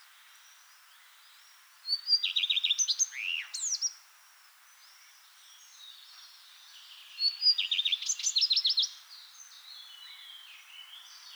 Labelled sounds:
Common Redstart (Phoenicurus phoenicurus)
- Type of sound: song